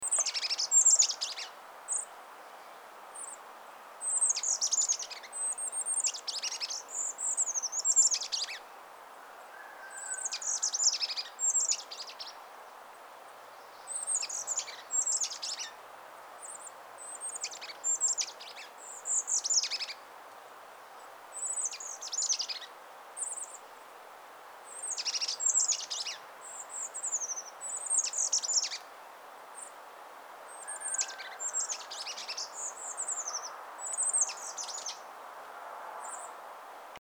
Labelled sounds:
Golden-crowned Kinglet (Regulus satrapa)
- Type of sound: song
- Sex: male
- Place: Parque Ejidal San Nicolás Totolapan, Distrito Federal, Mexico
- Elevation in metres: 2900
- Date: 2015-03-15 12:02